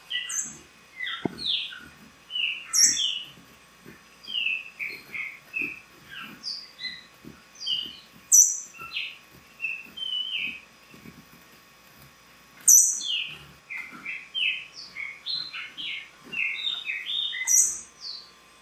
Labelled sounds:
Planalto Hermit (Phaethornis pretrei)
- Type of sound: alarm call, flight call
- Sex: female
- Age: adult
- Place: Santa Rita do Novo Destino, Goiás, Chácara Jayrson, Brazil
- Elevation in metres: 500
- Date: 2022-04-20 13:21